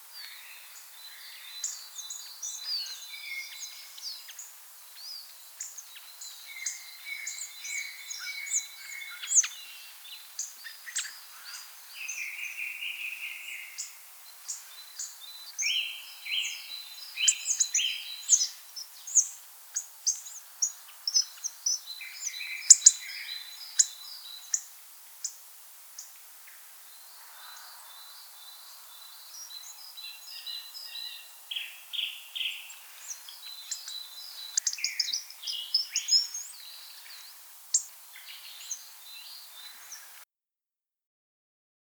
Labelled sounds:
Hawfinch (Coccothraustes coccothraustes)